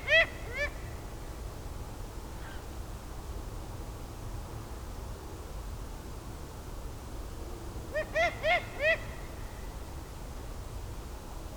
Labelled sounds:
Eurasian Eagle-Owl (Bubo bubo)
- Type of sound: alarm call